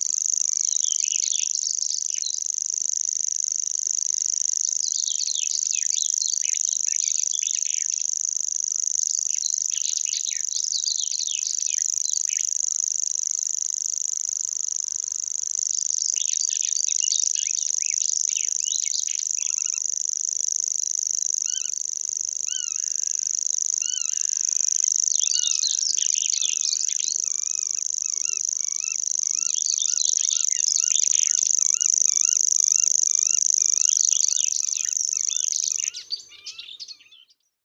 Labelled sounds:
Common Grasshopper Warbler (Locustella naevia)
- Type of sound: song